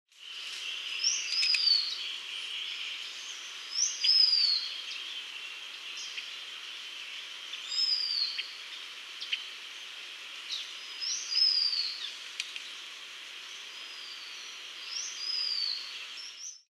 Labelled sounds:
Short-billed Minivet (Pericrocotus brevirostris)
- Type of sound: song
- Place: Eagle Nest, Sessni area and lower, Arrunachal Pradesh, India
- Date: 2018-04-02 17:00
- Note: ID certainty 90%. From Long-tailed Minivet based on voice